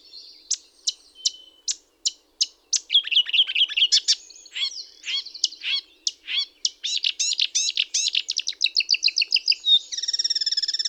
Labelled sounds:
Marsh Warbler (Acrocephalus palustris)
- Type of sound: song